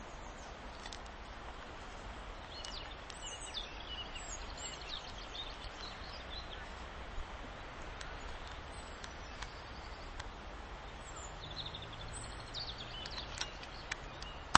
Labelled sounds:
European Robin (Erithacus rubecula)
- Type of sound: song
- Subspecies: rubecula
- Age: adult
- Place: Gmina Kęty (near Kęty), Powiat oświęcimski, Małopolskie, Poland
- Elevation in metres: 280
- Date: 2021-03-30 16:59